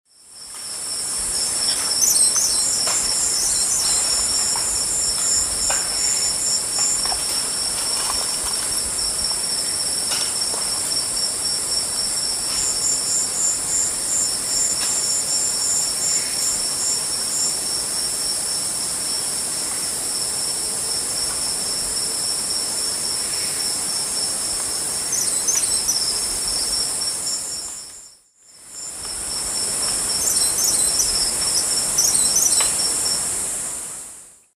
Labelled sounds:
Straight-billed Hermit (Phaethornis bourcieri)
- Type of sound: song
- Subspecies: bourcieri
- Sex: male
- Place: Sucumbíos: Pañacocha, left (n) bank Río Napo, Ecuador
- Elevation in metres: 230
- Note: Moore et al. 2013: Bird Sounds of Ecuador DVD Perched. Interval shortened